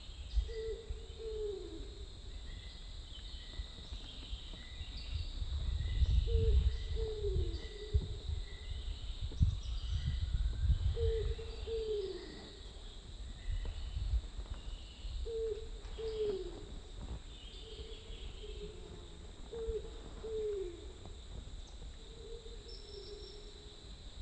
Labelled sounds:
Bornean Ground Cuckoo (Carpococcyx radiceus)
- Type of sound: call
- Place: Lower Kinabatangan River, Sabah, Borneo, Malaysia
- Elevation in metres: 10
- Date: 2022-12-14 08:00